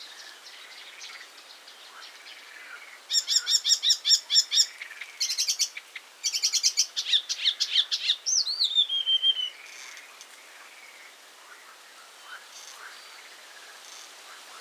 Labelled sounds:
Icterine Warbler (Hippolais icterina)
- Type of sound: song